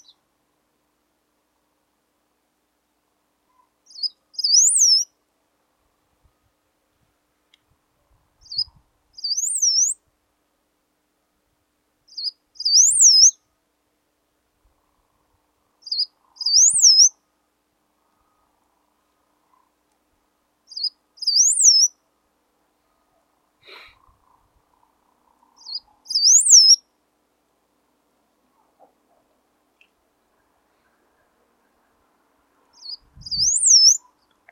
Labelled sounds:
Rufous-backed Inca Finch (Incaspiza personata)
- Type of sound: song